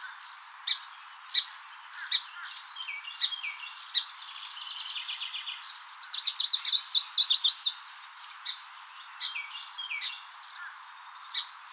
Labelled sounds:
Song Sparrow (Melospiza melodia)
- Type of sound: call